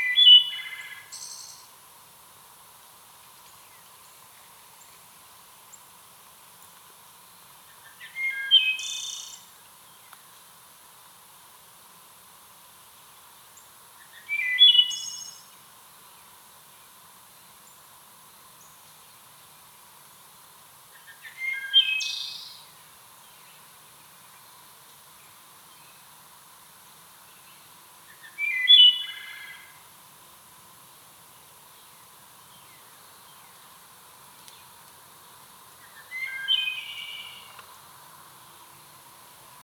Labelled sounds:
Wood Thrush (Hylocichla mustelina)
- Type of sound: song